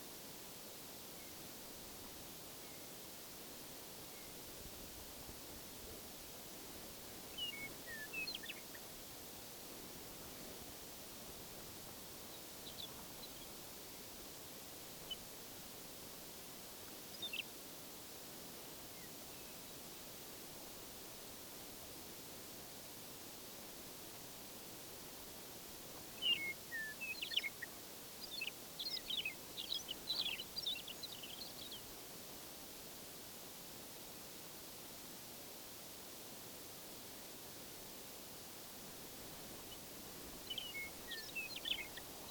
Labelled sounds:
Thick-billed Longspur (Rhynchophanes mccownii)